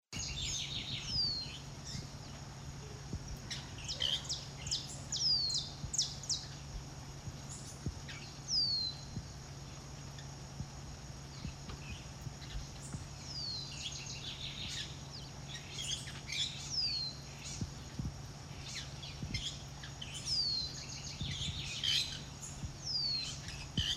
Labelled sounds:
Maroon-tailed Parakeet (Pyrrhura melanura)
- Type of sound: call
- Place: Pichincha: Reserva Natural Kapari, San Miguel de los Bancos, Ecuador
- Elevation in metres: 860
- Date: 2021-05-09 15:27
- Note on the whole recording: Group of 18 birds feeding and taking off